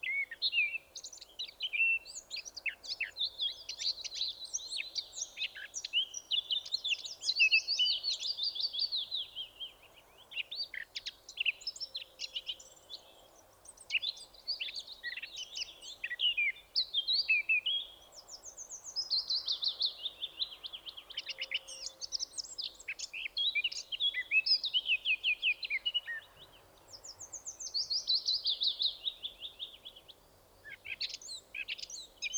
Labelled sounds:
Eurasian Blackcap (Sylvia atricapilla)
- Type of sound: song